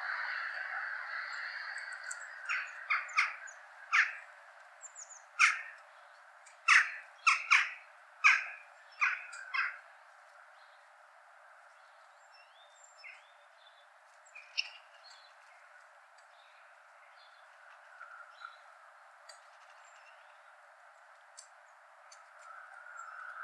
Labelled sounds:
Carrion Crow (Corvus corone)
- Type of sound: call